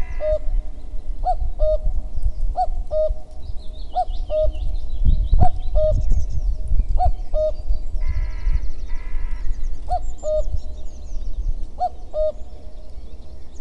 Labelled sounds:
Common Cuckoo (Cuculus canorus)
- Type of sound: song